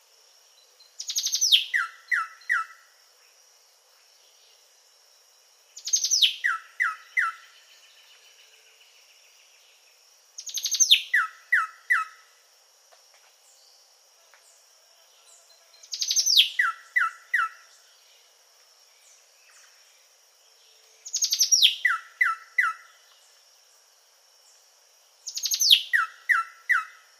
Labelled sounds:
Long-billed Wren (Cantorchilus longirostris)
- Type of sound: call